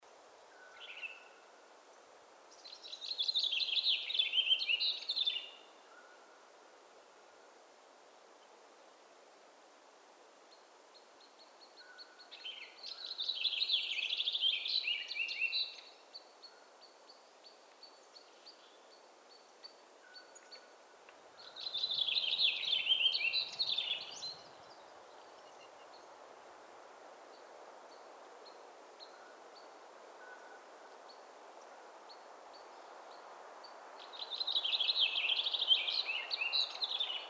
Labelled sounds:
Cassin's Finch (Haemorhous cassinii)
- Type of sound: call, song
- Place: La Corona Arriba, Sierra San Pedro Martir, Baja California, Mexico
- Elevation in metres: 2500
- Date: 2006-05-10 16:20